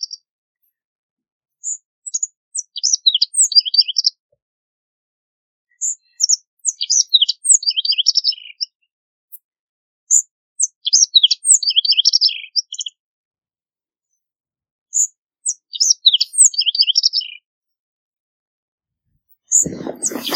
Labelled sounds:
Rock Bunting (Emberiza cia)
- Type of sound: song